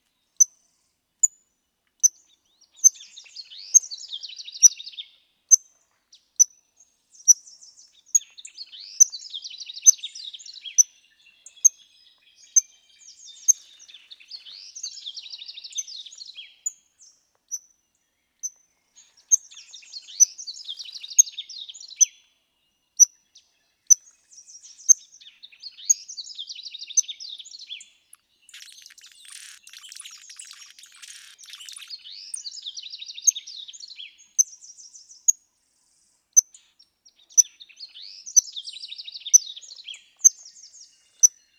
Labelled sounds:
Blue-throated Mountaingem (Lampornis clemenciae)
- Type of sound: song